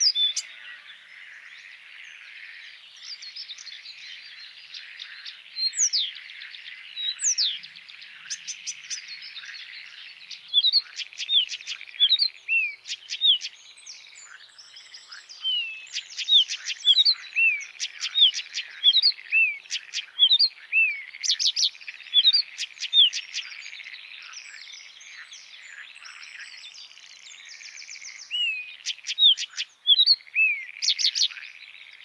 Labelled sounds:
Blyth's Reed Warbler (Acrocephalus dumetorum)